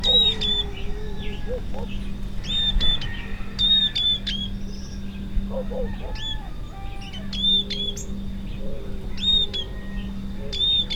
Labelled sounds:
Southern Beardless Tyrannulet (Camptostoma obsoletum)
- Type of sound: song
- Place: Vereda El Noral, Copacabana, Antioquia, Colombia
- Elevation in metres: 1700
- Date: 2015-12-28 08:00